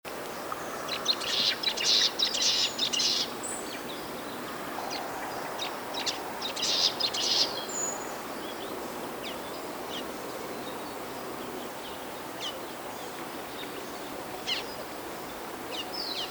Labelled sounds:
Common Waxbill (Estrilda astrild)
- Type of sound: call, song
- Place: Santo Estêvão, Chaves, Vila Real, Portugal
- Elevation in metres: 360
- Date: 2016-09-11 10:30